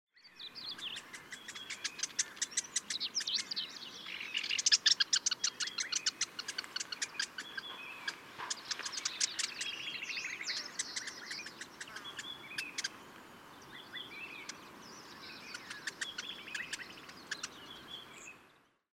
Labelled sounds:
Buff-bellied Warbler (Phyllolais pulchella)
- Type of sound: call
- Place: Engikaret Lark plains woodland edge, Arusha, Tanzania
- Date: 2019-10-30 11:30